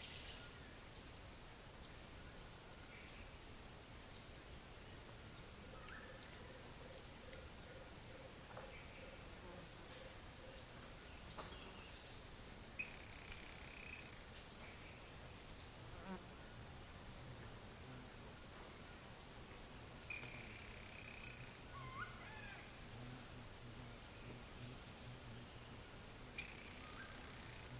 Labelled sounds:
Golden-crowned Spadebill (Platyrinchus coronatus)